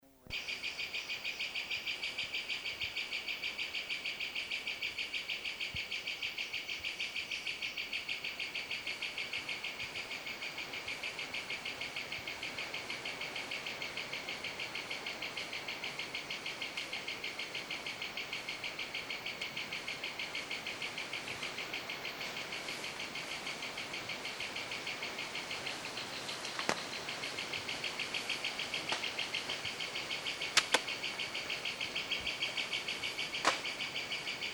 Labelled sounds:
Tawny-winged Woodcreeper (Dendrocincla anabatina)
- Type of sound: song
- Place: Cockscomb Basin Jaguar Preserve, Dangriga Prov., Belize
- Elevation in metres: 70
- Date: 1994-03-15
- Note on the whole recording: Natural long song